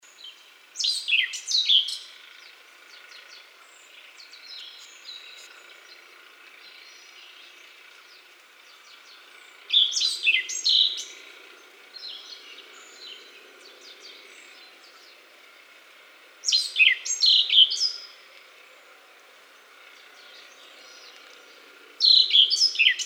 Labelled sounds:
Orange-billed Nightingale-Thrush (Catharus aurantiirostris)
- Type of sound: song
- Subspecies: clarus
- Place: Arroyo Hondo, Km 260 on Carretera 16 west of Yécora, Sonora, Mexico
- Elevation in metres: 1600
- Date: 2013-08-16 14:23
- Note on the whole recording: Individual No 2, 1st recording of it (of 6)